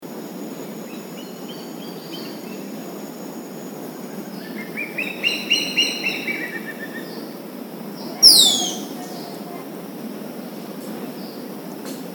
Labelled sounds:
Common Black Hawk (Buteogallus anthracinus)
- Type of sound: song
- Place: Barra de Santiago, Jujutla, Ahuachapan, El Salvador
- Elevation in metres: 10
- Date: 2014-05-15 10:30